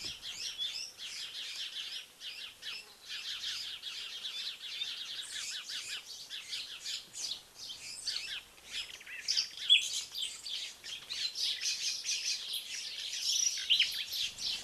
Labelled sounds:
House Sparrow (Passer domesticus)